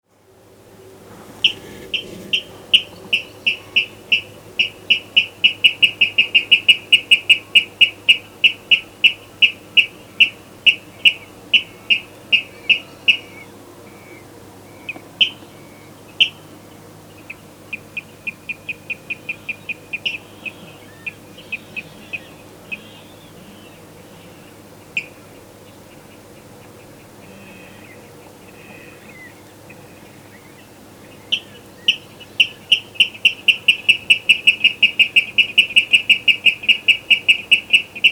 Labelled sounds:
Water Rail (Rallus aquaticus)
- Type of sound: song
- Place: Lille Vildmose, Aalborg Municipality, North Denmark Region, Denmark
- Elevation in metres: 10
- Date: 2019-04-19 21:30
- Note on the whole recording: Accelerating "kjick-kjick-kjick" calling in open reed-bed after sunset. Noisy tractor in the distance